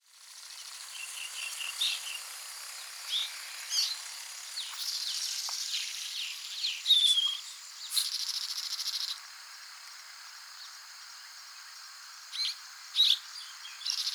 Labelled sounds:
Striated Swallow (Cecropis striolata)
- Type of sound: call, subsong
- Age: adult
- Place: Malika, Mae Ai District, Chiang Mai, Thailand
- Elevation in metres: 440
- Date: 2021-12-27 07:30